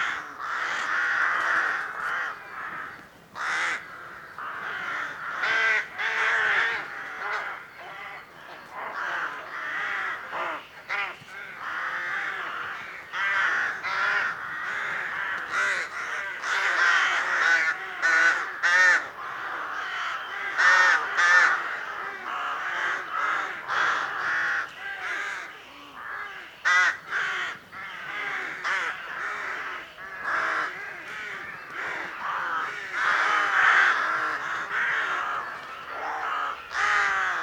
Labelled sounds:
Rook (Corvus frugilegus)
- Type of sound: call